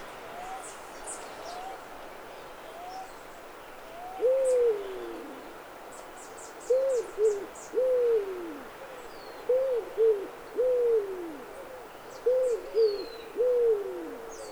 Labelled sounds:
Scaly-naped Pigeon (Patagioenas squamosa)
- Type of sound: song